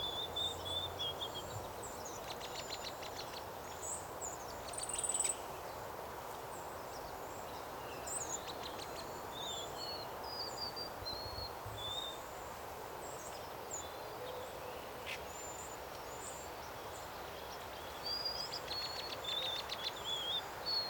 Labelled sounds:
White-throated Sparrow (Zonotrichia albicollis)